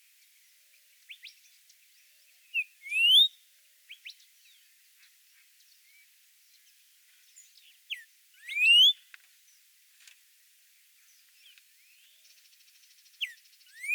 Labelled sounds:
Blue-grey Saltator (Saltator coerulescens)
- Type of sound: call
- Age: adult
- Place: Topolobampo, Ahome, Sinaloa, Mexico
- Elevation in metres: 40
- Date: 2020-04-04 09:00